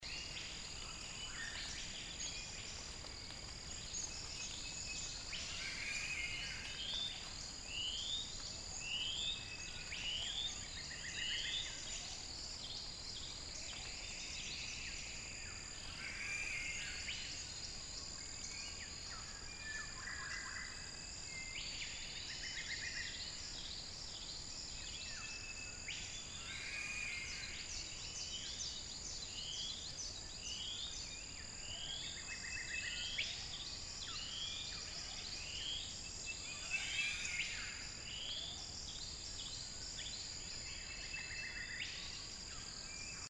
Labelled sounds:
Spectacled Monarch (Symposiachrus trivirgatus)
- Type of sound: call
- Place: Danbulla, Tablelands Regional, Queensland, Australia
- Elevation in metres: 700
- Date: 2010-10-05 07:00